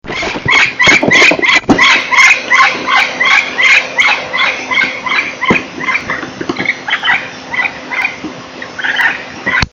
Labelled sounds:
Orange-winged Amazon (Amazona amazonica)
- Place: Caçu, Goiás, Brazil
- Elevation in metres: 478
- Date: 2008-03-05 09:27